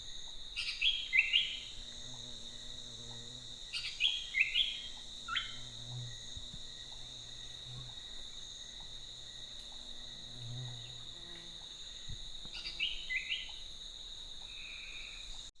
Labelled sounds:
Shining Drongo (Dicrurus atripennis)
- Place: Bekomi, Lekoko, Haut-Ogooue, Gabon
- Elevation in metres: 650
- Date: 2021-05-12 11:00
- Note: In an open Forest